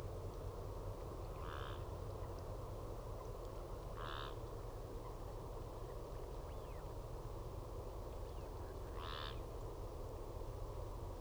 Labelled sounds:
Mute Swan (Cygnus olor)
- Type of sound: call
- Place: Tacumshin Lake (East End), County Wexford, Ireland
- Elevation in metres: 0
- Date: 2024-01-06 23:30